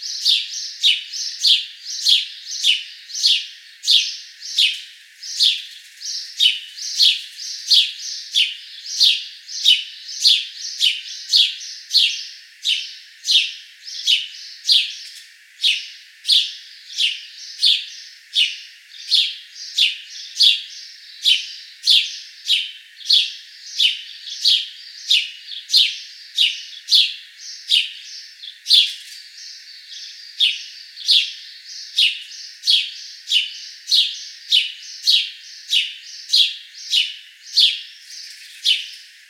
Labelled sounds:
House Sparrow (Passer domesticus)
- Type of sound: song